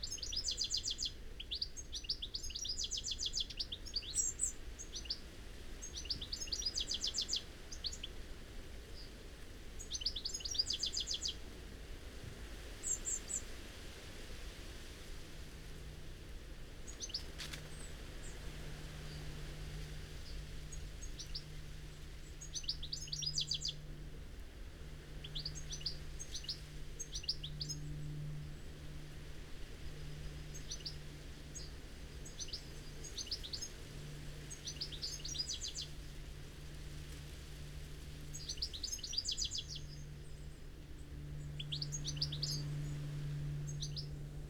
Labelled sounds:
European Goldfinch (Carduelis carduelis)
- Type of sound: call, song
- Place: Ryedale District (near West Lutton), North Yorkshire, England, United Kingdom
- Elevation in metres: 100
- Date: 2017-07-14 07:16